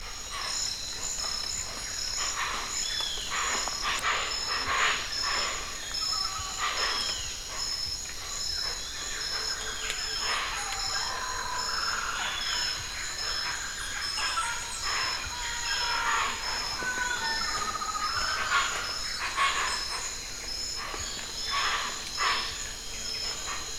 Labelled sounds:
Hoatzin (Opisthocomus hoazin)
- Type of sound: call
- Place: Carajás, Salobo area, Pará, Brazil
- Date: 2005-01-12 06:15
- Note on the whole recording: ID certainty 100%. (Archiv. tape 352 side A track 41 seq. A)